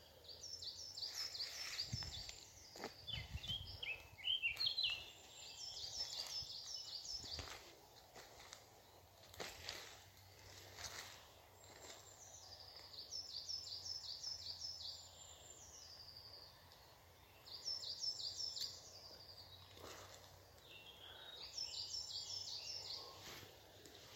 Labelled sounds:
Coal Tit (Periparus ater)
- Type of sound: song